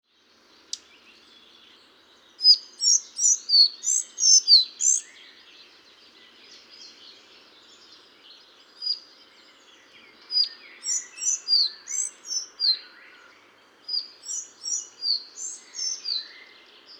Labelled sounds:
Collared Flycatcher (Ficedula albicollis)
- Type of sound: call, song
- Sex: male
- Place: Hjo stadspark Hjo, Västra Götalands län, Sweden
- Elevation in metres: 100
- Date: 2019-05-13 06:38